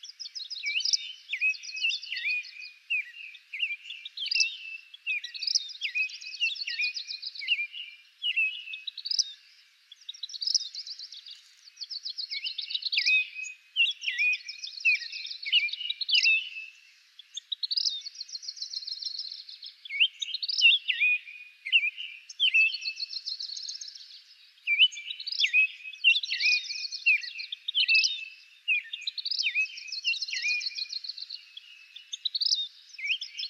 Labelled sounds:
Summer Tanager (Piranga rubra)
- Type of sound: dawn song